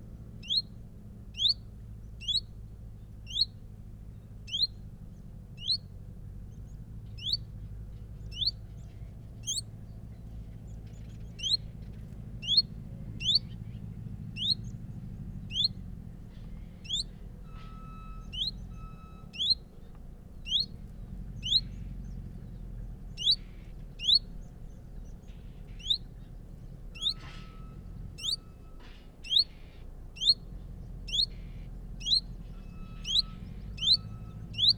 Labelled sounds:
Common Chiffchaff (Phylloscopus collybita)
- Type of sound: call